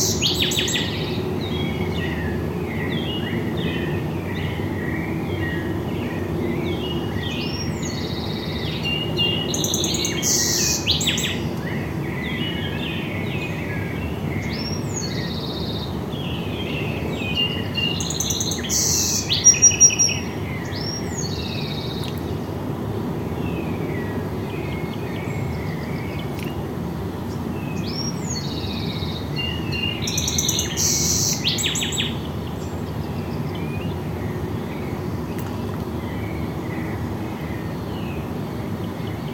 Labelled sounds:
Song Sparrow (Melospiza melodia)
- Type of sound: song